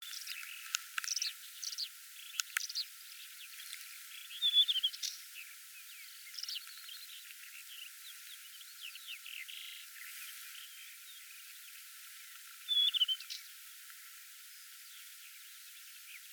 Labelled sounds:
Desert Wheatear (Oenanthe deserti)
- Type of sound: call, song
- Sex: male
- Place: Aral District, Kyzylorda Province, Kazakhstan
- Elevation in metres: 100
- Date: 2014-04-29 08:00